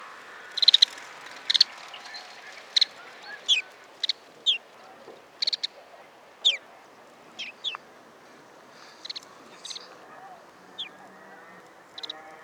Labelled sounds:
Lapland Longspur (Calcarius lapponicus)
- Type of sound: call, flight call
- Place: Marck, Pas-de-Calais, Hauts-de-France, France
- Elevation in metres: 0
- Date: 2020-10-03 14:00